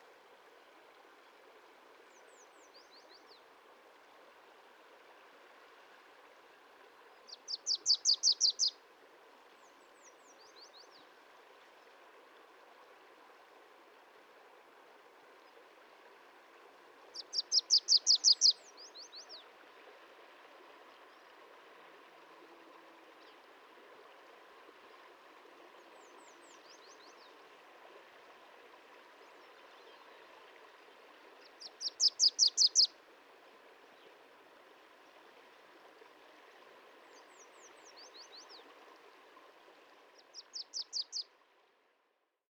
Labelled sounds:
Wilson's Warbler (Cardellina pusilla)
- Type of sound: song